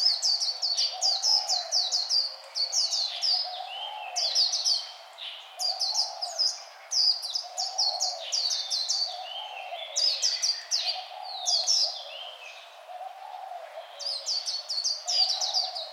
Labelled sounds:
Swinhoe's White-eye (Zosterops simplex)
- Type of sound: dawn song